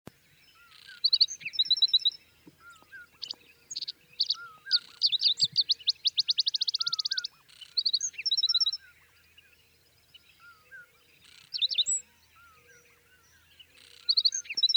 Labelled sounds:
Black-throated Sparrow (Amphispiza bilineata)
- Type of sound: dawn song
- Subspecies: deserticola
- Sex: male
- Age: adult
- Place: Leslie Canyon National Wildlife Refuge, Cochise County, Arizona, United States
- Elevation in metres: 1400
- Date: 2020-06-01 04:39
- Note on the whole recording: different individual from recorded earlier; not seen; in low mesquite scrub in grassland; interval shortened at 1:17 and 2:22 by one minute each time